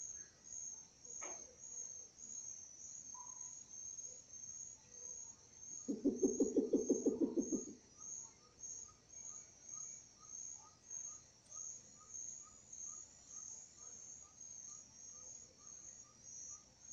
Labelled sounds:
Spectacled Owl (Pulsatrix perspicillata)
- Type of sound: call
- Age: adult
- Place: Leticia, Leticia, Amazonas, Colombia
- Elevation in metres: 80
- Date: 2023-09-20 01:30
- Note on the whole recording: La grabación se realizó en la zona urbana, el ave se encontraba perchada, solitaria, en el dosel de un arbusto de Aguacate, a unos seis metros de altura en el patio trasero de mi residencia